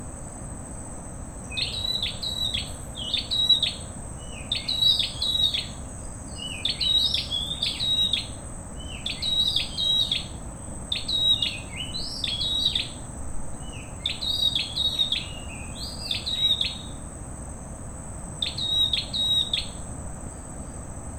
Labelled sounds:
Ashy Tailorbird (Orthotomus ruficeps)
- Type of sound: song
- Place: Mangrove track, Kep (west), Cambodia
- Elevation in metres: 0
- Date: 2013-06-17 15:47